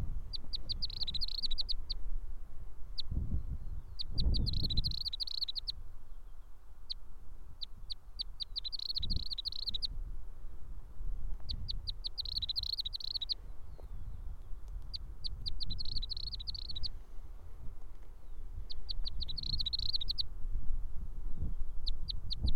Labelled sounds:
Buff-winged Cinclodes (Cinclodes fuscus)
- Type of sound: song